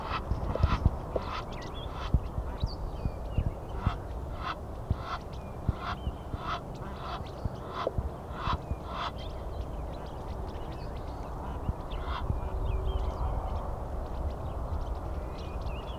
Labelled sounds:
Egyptian Goose (Alopochen aegyptiaca)
- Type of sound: call
- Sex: male
- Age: adult
- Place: Seven Dams Conservancy, Bloemfontein, Free State, South Africa
- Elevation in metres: 1400
- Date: 2023-07-16 08:00